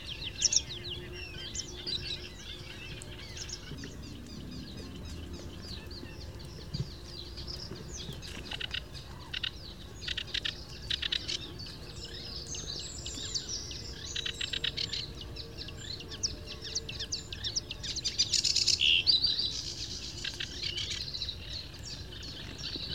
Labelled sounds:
Sedge Warbler (Acrocephalus schoenobaenus)
- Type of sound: call